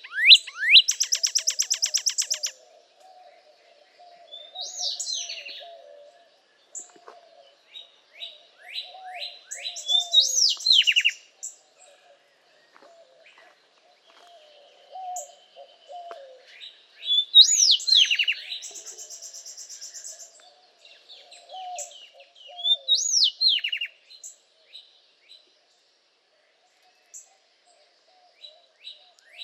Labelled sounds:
Happy Wren (Pheugopedius felix)
- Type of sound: song